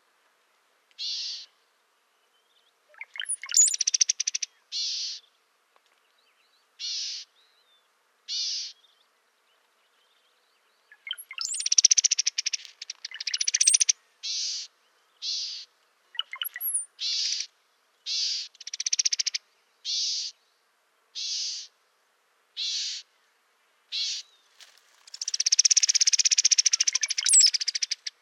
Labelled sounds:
Brown-headed Cowbird (Molothrus ater)